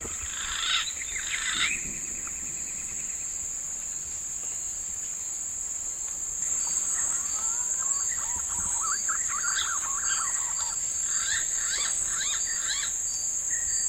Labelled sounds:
Pink-necked Green Pigeon (Treron vernans)
- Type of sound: song
- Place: Lower Kinabatangan River, Sabah, Borneo, Malaysia
- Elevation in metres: 10
- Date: 2013-08-21 08:00
- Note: Several large groups of these birds were seen sitting up on dead snags above the canopy